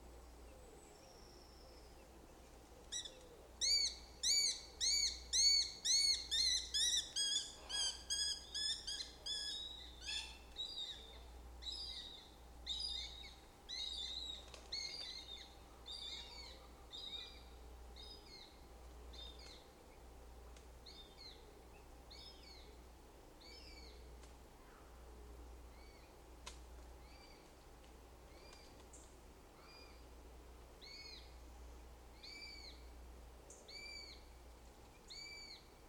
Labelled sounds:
Eurasian Sparrowhawk (Accipiter nisus)
- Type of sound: begging call
- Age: juvenile
- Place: Ireland (near Courtstown), Cork, County Cork, Ireland
- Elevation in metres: 0
- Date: 2020-07-25 12:00
- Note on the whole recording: em172 juvenile sparrowhawks begging for food, food pass by adult occurs at start of tape, wood pigeon flapping in trees